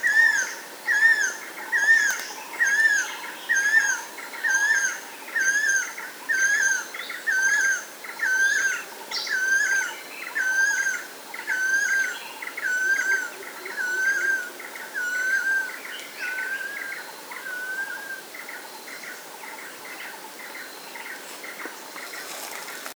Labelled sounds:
Banded Kingfisher (Lacedo pulchella)
- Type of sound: song